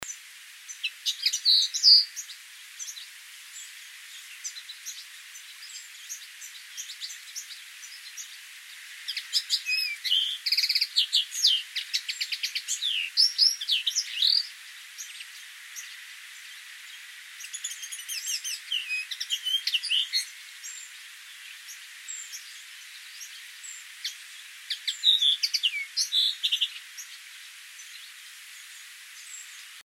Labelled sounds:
Common Linnet (Linaria cannabina)
- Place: Lllangadog, Wales, United Kingdom
- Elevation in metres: 77
- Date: 2022-07-05 10:00